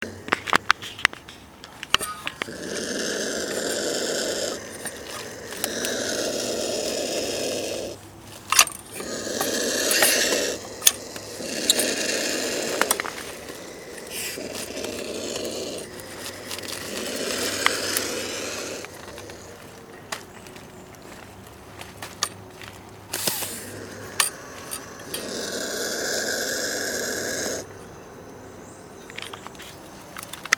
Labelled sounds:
Black Vulture (Coragyps atratus)
- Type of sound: alarm call
- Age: nestling
- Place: Orellana: Parque Nacional Yasuní - Comunidad Dícaro, Ecuador
- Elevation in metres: 220
- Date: 2021-02-06 09:00
- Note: The recording was not modified. Under a tree of Malvaceae next to the roots in a hole in the ground, the nest belonged to 2 juvenile individuals. The chicks fluttered slightly as they became aware of the presence of the recorder. Individuals had light leaden to white juvenile down-like plumages. There was no sign of the adults presence